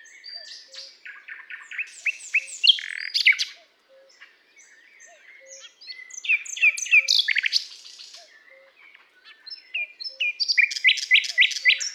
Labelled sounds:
Common Nightingale (Luscinia megarhynchos)
- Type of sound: song